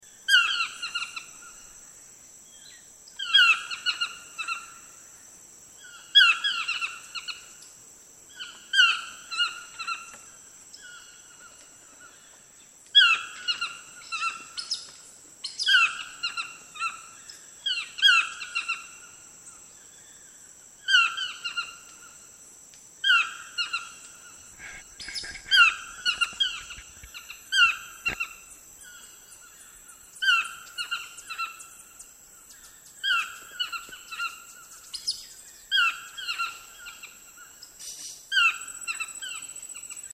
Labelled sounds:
Yellow-throated Toucan (Ramphastos ambiguus)
- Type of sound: call
- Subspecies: swainsonii
- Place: Esmeraldas, Ecuador
- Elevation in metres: 240
- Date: 2012-12-16 17:00